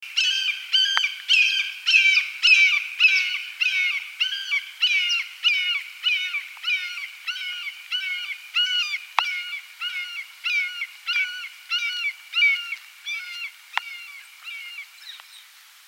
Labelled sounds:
Red-shouldered Hawk (Buteo lineatus)
- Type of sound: call
- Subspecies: elegans
- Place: William Finley NWR Headquarters, Benton County, Oregon, United States
- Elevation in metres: 100
- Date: 2018-12-30 11:11